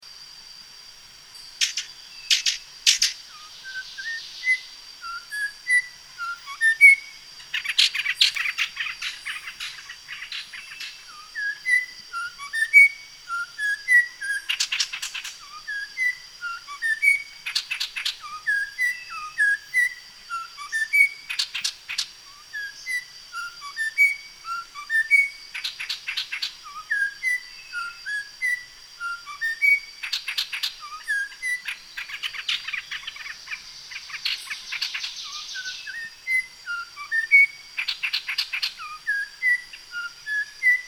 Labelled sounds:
Sooty Ant Tanager (Habia gutturalis)
- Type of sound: call, song
- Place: Bellavista Reserve, Victoria, Caldas, Colombia
- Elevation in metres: 950
- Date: 2011-06-29 06:20